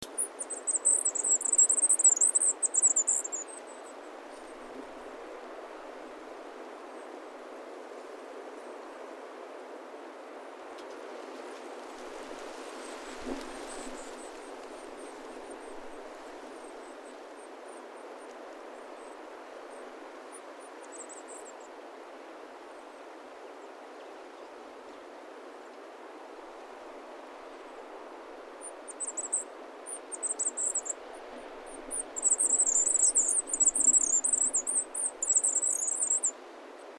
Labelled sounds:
Southern Emu-wren (Stipiturus malachurus)
- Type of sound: song
- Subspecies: westernensis
- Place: Cheyne Beach, WA, Australia
- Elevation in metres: 5
- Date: 2009-10-25